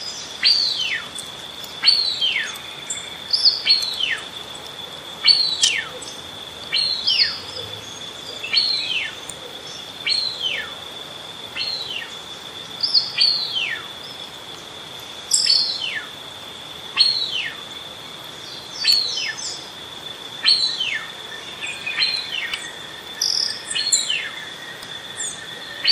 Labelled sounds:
Bare-faced Curassow (Crax fasciolata)
- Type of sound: song
- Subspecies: fasciolata
- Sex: male
- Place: Silvânia, Goiás, Floresta Nacional de Silvânia., Brazil
- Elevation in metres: 950
- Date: 2019-02-02 6:13